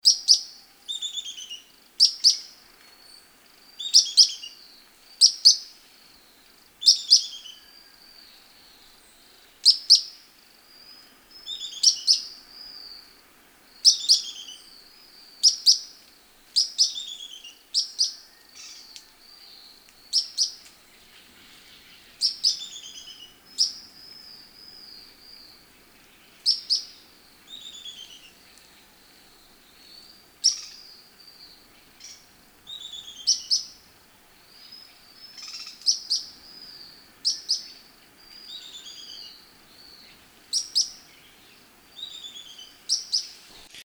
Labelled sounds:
Scaled Antbird (Drymophila squamata)
- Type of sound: chamado e canto
- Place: Estrada da Puruba, Ubatuba, São Paulo, Brazil
- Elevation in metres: 0
- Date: 2016-05-24 08:50